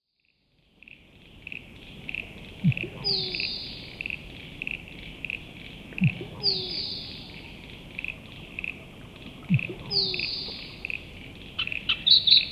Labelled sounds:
Musk Duck (Biziura lobata)
- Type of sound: song
- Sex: male
- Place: Dunn's Swamp, Wollemi National Park, New South Wales, Australia
- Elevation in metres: 650
- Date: 2016-10-24 05:00
- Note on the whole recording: Adult male displaying pre-dawn